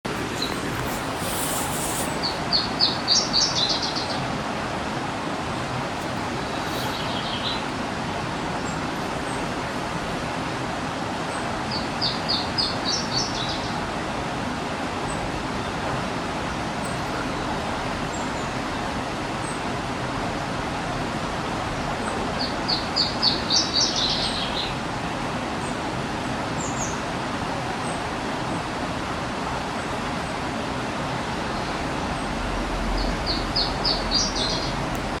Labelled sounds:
Iberian Chiffchaff (Phylloscopus ibericus)
- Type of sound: song
- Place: El Mesón (near El Bujeo), Cádiz, Andalucía, Spain
- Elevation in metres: 260
- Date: 2022-04-20 10:00